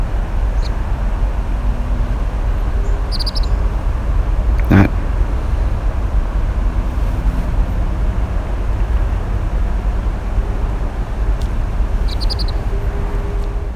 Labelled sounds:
Tropical Kingbird (Tyrannus melancholicus)
- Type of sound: call
- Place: Eureka, Humboldt County, California, United States
- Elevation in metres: 0
- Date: 2016-10-23 18:08